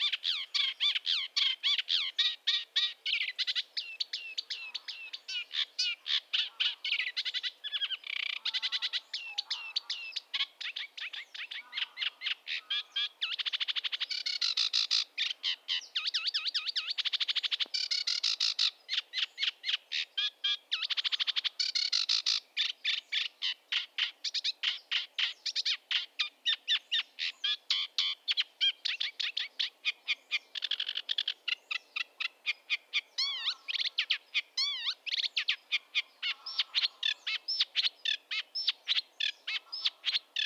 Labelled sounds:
Eurasian Reed Warbler (Acrocephalus scirpaceus)
- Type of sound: song